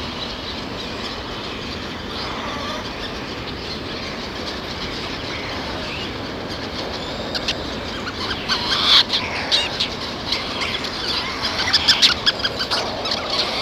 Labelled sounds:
Bonin Petrel (Pterodroma hypoleuca)